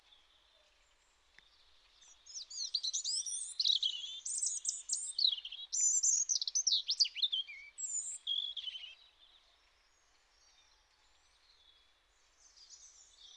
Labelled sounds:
European Robin (Erithacus rubecula)
- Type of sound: imitation, song
- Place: F44 - LA-CHAPELLE-SUR-ERDRE, center, France
- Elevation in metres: 30
- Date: 2024-01-04 08:05